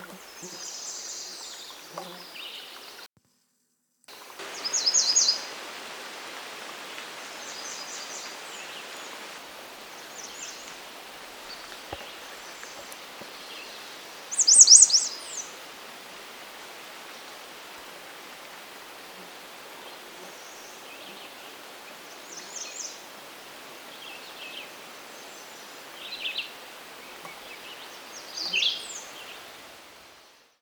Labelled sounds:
American Redstart (Setophaga ruticilla)
- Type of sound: song